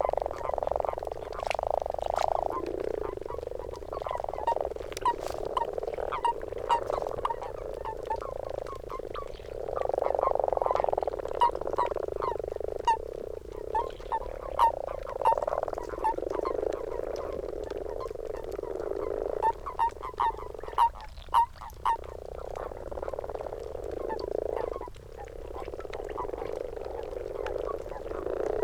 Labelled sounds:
Common Frog (Rana temporaria)
- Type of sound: advertisement call